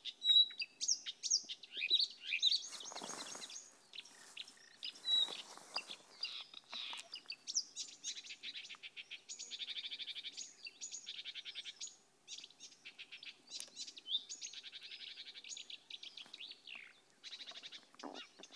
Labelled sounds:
Blyth's Reed Warbler (Acrocephalus dumetorum)
- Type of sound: song